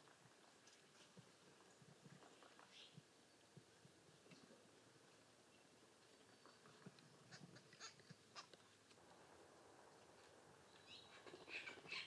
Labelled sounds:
Acorn Woodpecker (Melanerpes formicivorus)
- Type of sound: call